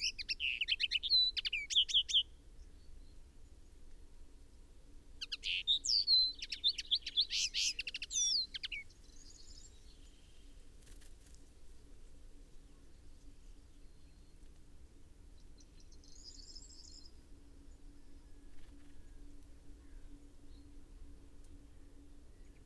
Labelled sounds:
Common Linnet (Linaria cannabina)
- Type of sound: song